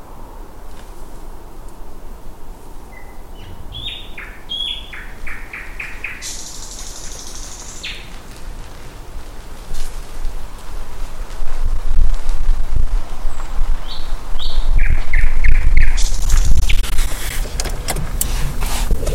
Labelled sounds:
Thrush Nightingale (Luscinia luscinia)
- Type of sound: song